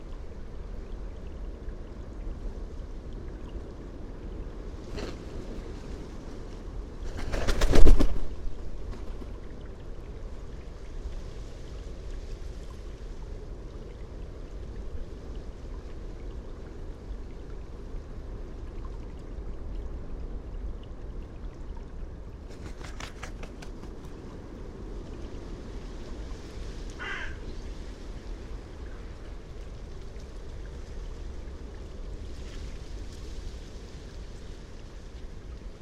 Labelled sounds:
Hooded Crow (Corvus cornix)
- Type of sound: call, wingbeats
- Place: Glendoyne, Wexford, County Wexford, Ireland
- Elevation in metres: 30
- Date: 2022-12-14 08:00